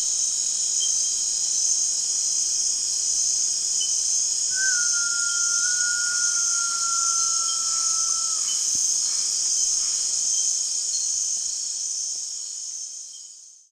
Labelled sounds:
White-winged Potoo (Nyctibius leucopterus)